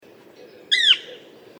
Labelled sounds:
Northern Flicker (Colaptes auratus)
- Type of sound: call
- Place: Ranlett Place, Placer County, California, United States
- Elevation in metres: 170
- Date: 2020-11-16 08:18